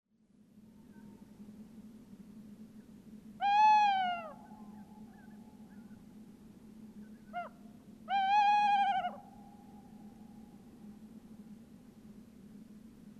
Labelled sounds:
Tawny Owl (Strix aluco)
- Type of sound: song
- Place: Nowe Trzciano, Podlaskie Voivodeship, Poland
- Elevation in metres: 150
- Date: 2021-03-28 20:00